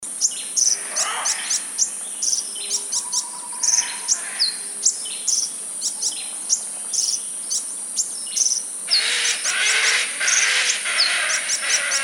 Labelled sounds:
Van Hasselt's Sunbird (Leptocoma brasiliana)
- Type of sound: song
- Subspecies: brasiliana
- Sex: male
- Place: Rainforest Discovery Center, Sepilok, Sabah, Borneo, Malaysia
- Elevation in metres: 20
- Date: 2014-04-02 07:06
- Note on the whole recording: Male singing from a canopy perch next to the walkway